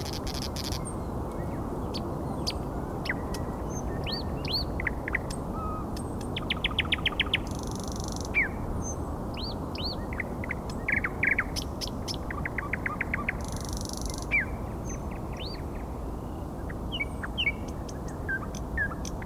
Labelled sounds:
Thrush Nightingale (Luscinia luscinia)
- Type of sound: song